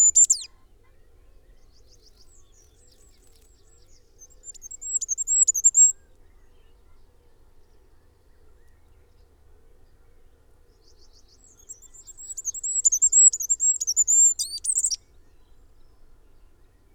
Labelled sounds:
Goldcrest (Regulus regulus)
- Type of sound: song